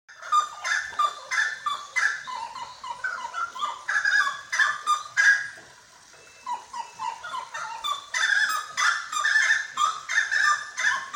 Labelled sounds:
Grey-cowled Wood Rail (Aramides cajaneus)
- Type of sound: song
- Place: El Valle de Antón, Coclé Province, Panama
- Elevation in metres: 600
- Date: 2020-11-13 06:12
- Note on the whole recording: The wood rails sang about 10 m from me